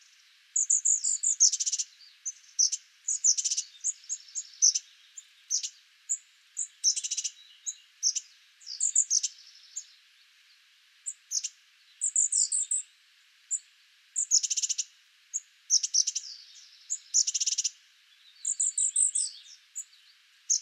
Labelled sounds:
Mexican Chickadee (Poecile sclateri)